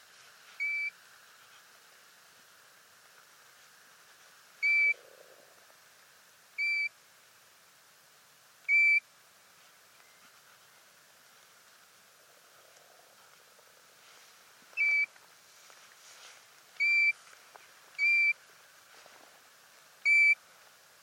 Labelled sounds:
European Golden Plover (Pluvialis apricaria)
- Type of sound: song
- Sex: male
- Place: Dividal, Målselv, Troms, Norway
- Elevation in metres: 420
- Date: 2014-06-23 06:00